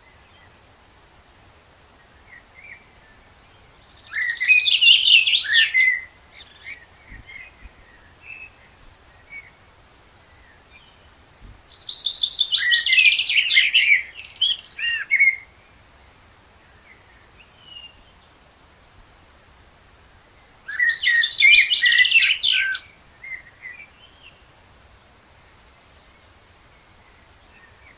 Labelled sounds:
Common Blackbird (Turdus merula)
- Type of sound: song